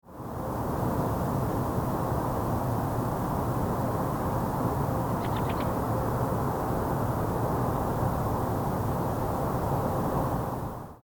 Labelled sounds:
Fieldfare (Turdus pilaris)
- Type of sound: flight call, nocturnal flight call
- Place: Pihlajamäki, Helsinki, Uusimaa, Finland
- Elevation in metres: 40
- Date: 2019-10-06 03:00